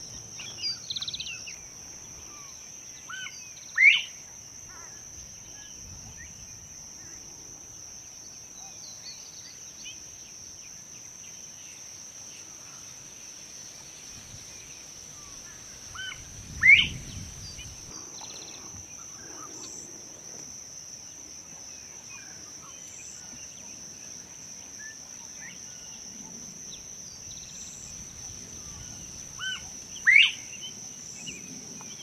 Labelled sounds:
Northern Bobwhite (Colinus virginianus)
- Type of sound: song
- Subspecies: virginianus
- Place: Townsend, McIntosh, Georgia, United States
- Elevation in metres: 10
- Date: 2014-05-23 08:30
- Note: Resident population in national wildlife refuge. Inhabits dense waist high cover with scattered small trees. This bird was singing in apparent response to others within 150 to 200 meters